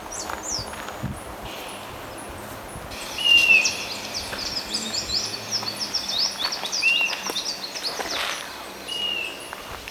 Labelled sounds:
Spectacled Whitestart (Myioborus melanocephalus)
- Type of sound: song
- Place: Calacali-Nono Rd, Pichincha, Ecuador
- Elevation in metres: 2700
- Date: 2019-01-17 13:44